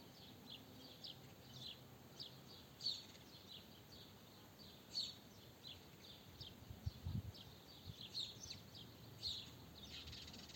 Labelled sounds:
House Sparrow (Passer domesticus)
- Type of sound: call